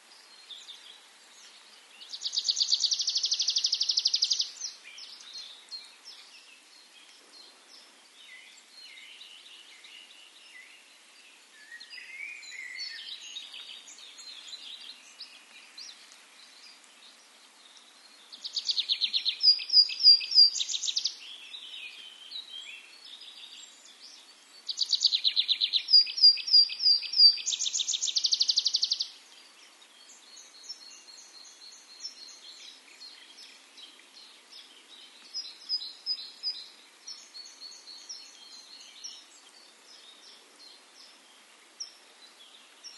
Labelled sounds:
Tree Pipit (Anthus trivialis)
- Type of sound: song